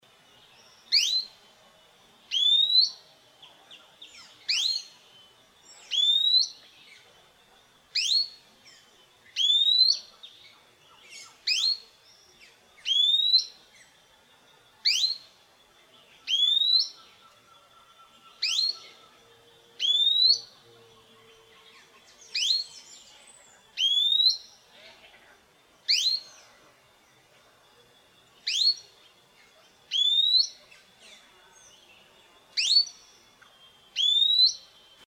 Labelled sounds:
Ochre-cheeked Spinetail (Synallaxis scutata)
- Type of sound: call, song
- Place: Carajás National Park - Parauapebas - Pará - Brasíl, Brazil
- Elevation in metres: 700
- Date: 2017-12-03 08:00